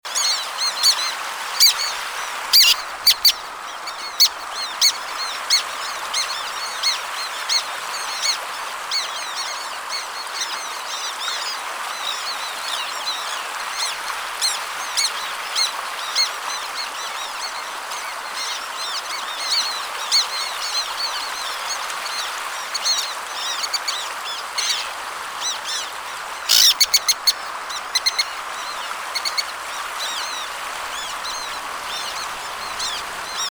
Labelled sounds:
Black-fronted Tern (Chlidonias albostriatus)
- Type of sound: Call
- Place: South Island, New Zealand
- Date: 2004-12-14
- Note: Breeding colony in a stream river